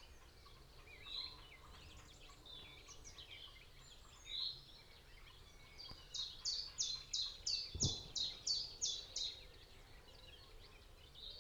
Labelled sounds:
Common Chiffchaff (Phylloscopus collybita)
- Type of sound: song